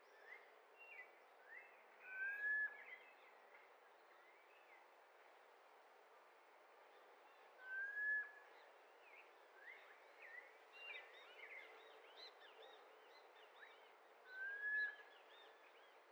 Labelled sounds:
Lesser Ground Cuckoo (Morococcyx erythropygus)
- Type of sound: call